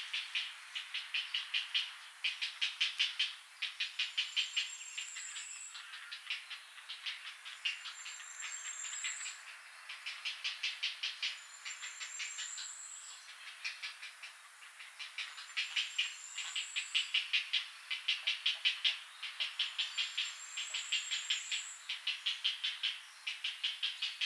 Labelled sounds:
Grey Heron (Ardea cinerea)
- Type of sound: begging call